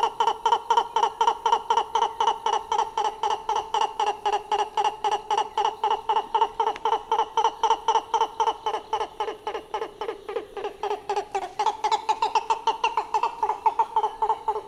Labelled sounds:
Great Blue Turaco (Corythaeola cristata)
- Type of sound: call